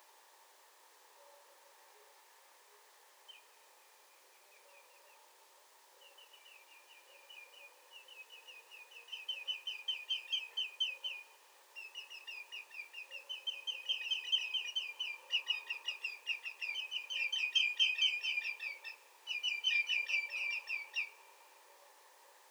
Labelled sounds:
Common Greenshank (Tringa nebularia)
- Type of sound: nocturnal flight call
- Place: Kerlouan, France
- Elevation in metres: 10
- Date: 2024-04-21 03:00
- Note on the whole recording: local bird